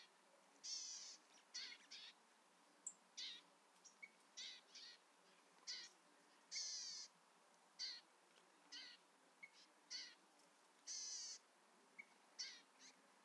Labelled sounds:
White-lored Gnatcatcher (Polioptila albiloris)